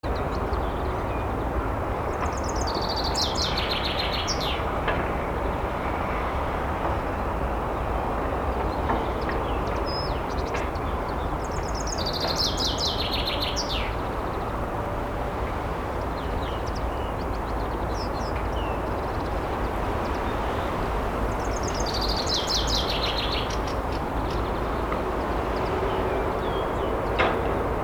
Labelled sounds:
Common Chaffinch (Fringilla coelebs)
- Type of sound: song
- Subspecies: coelebs
- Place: Cheboksary, Gorod Cheboksary, Chuvashia, Russian Federation
- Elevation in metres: 190
- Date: 2018-05-10 08:30